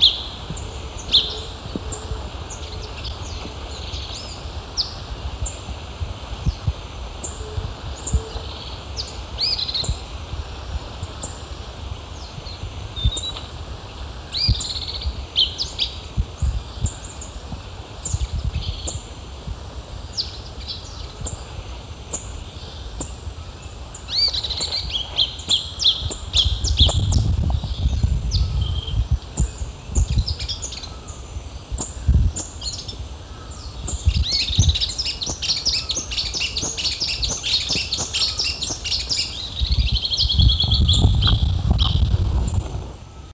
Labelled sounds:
Scarlet-browed Tanager (Heterospingus xanthopygius)
- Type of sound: call